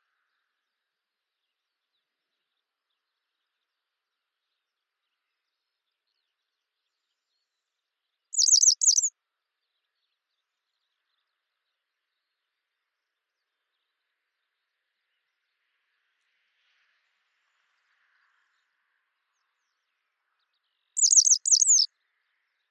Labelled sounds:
Western Yellow Wagtail (Motacilla flava)
- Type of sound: call